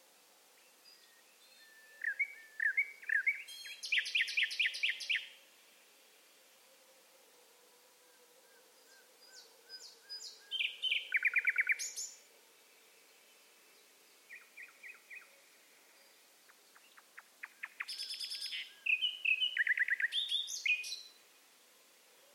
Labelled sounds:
Common Nightingale (Luscinia megarhynchos)
- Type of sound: song